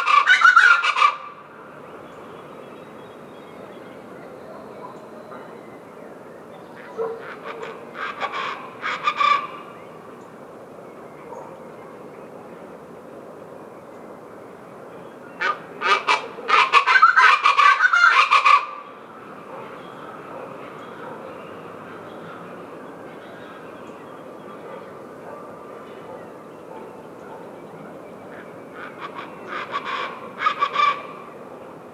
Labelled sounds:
Plain Chachalaca (Ortalis vetula)
- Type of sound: song